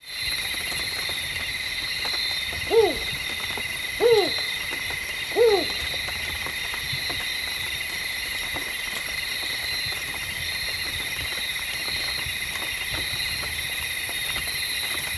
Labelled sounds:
Mottled Owl (Strix virgata)
- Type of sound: song
- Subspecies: virgata
- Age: adult
- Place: Cacique Térama Natural reserve, vereda Térama, El Peñón, Cundinamarca, Colombia
- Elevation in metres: 1500
- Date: 2021-05-10 23:55